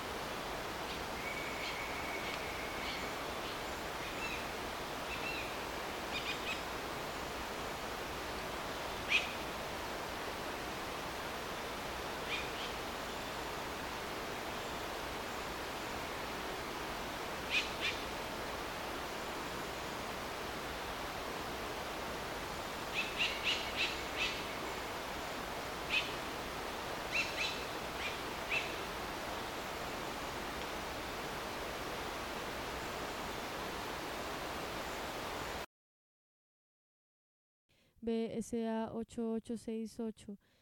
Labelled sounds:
Southern Mountain Cacique (Cacicus chrysonotus)